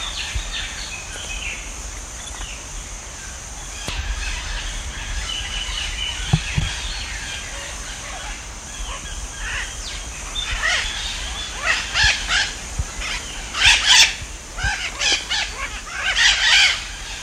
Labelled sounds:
Red-shouldered Macaw (Diopsittaca nobilis)
- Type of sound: call